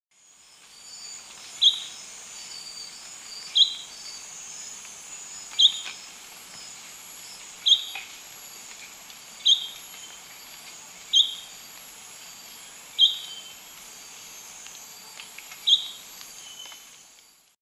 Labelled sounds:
Choco Tyrannulet (Zimmerius albigularis)
- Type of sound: call
- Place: Esmeraldas: Playa de Oro, village and vicinity, Río Santiago, Ecuador
- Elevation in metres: 70
- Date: 1997-06-20